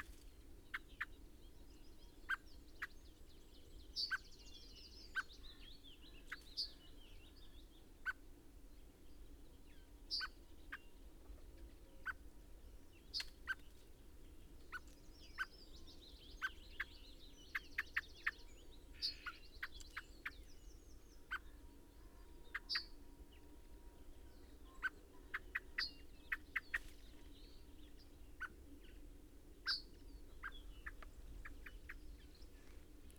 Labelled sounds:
Common Blackbird (Turdus merula)
- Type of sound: call